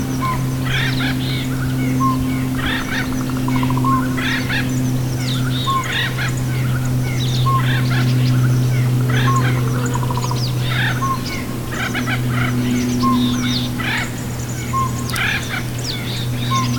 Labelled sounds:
Northern Pygmy Owl (Glaucidium californicum)
- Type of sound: call
- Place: Pacific Crest Trail mile 422, Los Angeles County, California, United States
- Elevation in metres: 1700
- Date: 2018-01-14 13:26
- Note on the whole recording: Heard in response to whistling an imitation of its calls. Habitat: northwestern facing slopes with bigcone Douglas-fir, canyon live oak, Coulter pine, and montane chaparral. Equipment: Sony PCM-M10 recorder and a Sennheiser ME67 microphone Edits to the file: trimmed and normalized to -3 dB. There's also a mammal vocalizing but I do not know the species